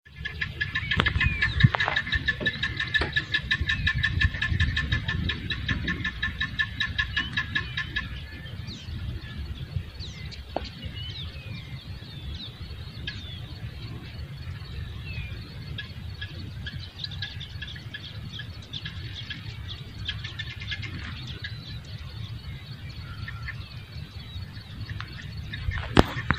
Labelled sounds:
Helmeted Guineafowl (Numida meleagris)
- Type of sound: call
- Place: Agakhan university, Arusha, Tanzania
- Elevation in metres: 1400
- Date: 2020-10-24 7:24
- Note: several seen in cultivations